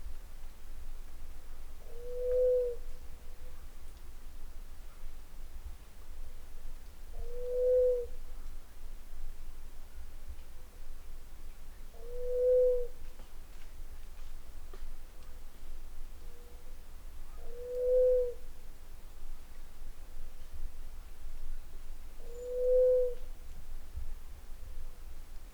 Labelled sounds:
Grey-fronted Dove (Leptotila rufaxilla)
- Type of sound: song
- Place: Barba Azul Nature Reserve, Beni, Bolivia
- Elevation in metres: 160
- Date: 2015-07-18 12:28
- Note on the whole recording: In understory of motacú palm forest (SW end of Isla Barba Azul)